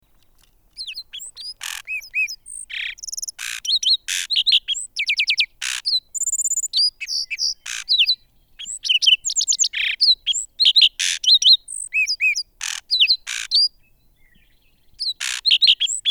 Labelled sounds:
Lark Sparrow (Chondestes grammacus)
- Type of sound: song
- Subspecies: strigatus
- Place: Mack, Mesa County, Colorado, United States
- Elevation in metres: 1300
- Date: 2011-04-27 08:30